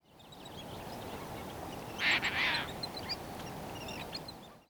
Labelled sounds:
Caspian Tern (Hydroprogne caspia)
- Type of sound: flight call
- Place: Puise, Ridala Parish, Lääne maakond, Estonia
- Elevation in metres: 0
- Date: 2023-05-08 07:30